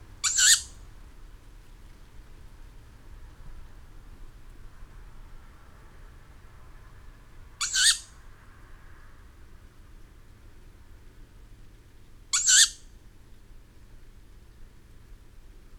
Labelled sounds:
Tawny Owl (Strix aluco)
- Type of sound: call